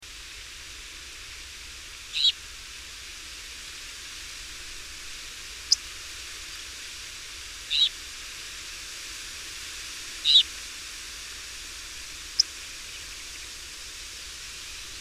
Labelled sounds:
Corn Bunting (Emberiza calandra)
- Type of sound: call
- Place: Bald Mountain village (okolice wsi Łysa góra), Poland
- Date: 2012-05-22 6:00